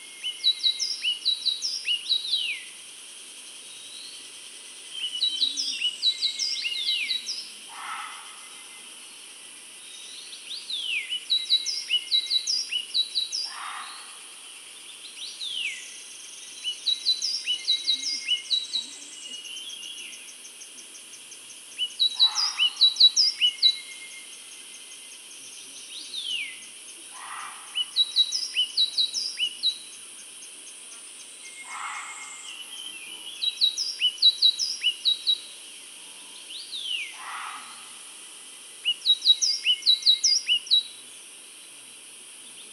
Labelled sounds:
Yellow Tit (Machlolophus holsti)
- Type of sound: song